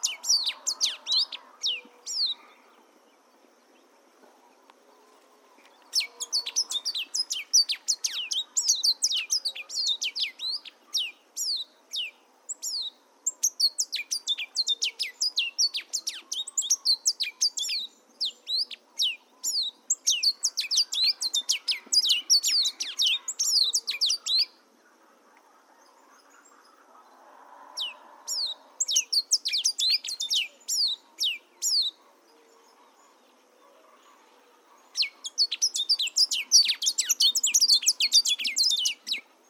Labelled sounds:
Orinoco Saltator (Saltator orenocensis)